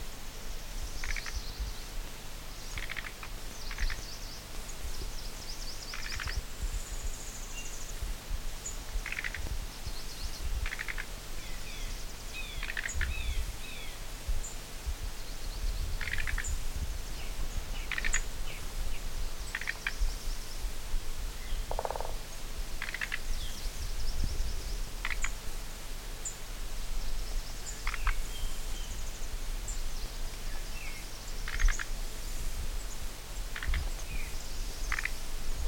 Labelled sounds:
White-browed Bush Robin (Tarsiger indicus)
- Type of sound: call, nocturnal flight call
- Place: Singalila Forest, Darjeeling, West Bengal, Nepal
- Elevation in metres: 3400
- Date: 1989-05-20 16:00
- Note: One bird on mossy forest floor in silverfir forest with understorey of bamboo and rhododendrons